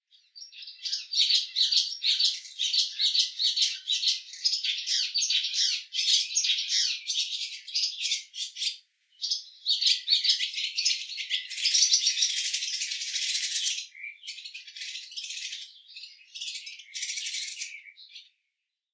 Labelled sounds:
Barn Swallow (Hirundo rustica)
- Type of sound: alarm call, call, song
- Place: Amtsvenn, Münsterland, Nordrhein-Westfalen, Germany
- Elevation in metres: 40
- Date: 2017-05-14 13:19
- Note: A group in a observatory with nests